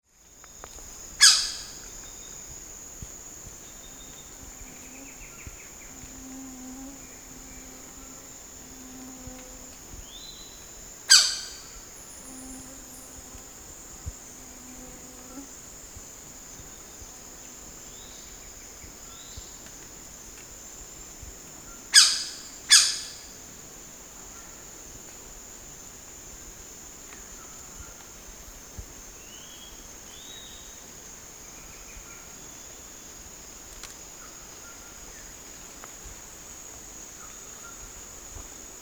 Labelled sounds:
Black-necked Red Cotinga (Phoenicircus nigricollis)
- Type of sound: Call?
- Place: Allpahuayo-Mishana Reserve, Loreto, Peru
- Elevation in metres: 120
- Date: 2011-08-13 7:57
- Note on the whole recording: Male after playback. 7 m. up in tall varillal forest